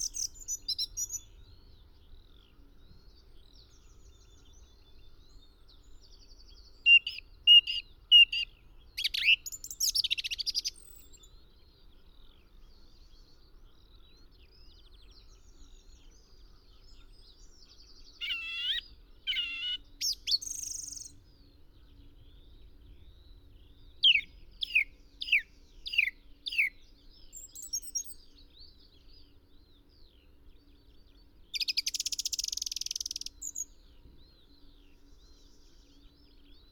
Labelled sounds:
Song Thrush (Turdus philomelos)
- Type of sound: song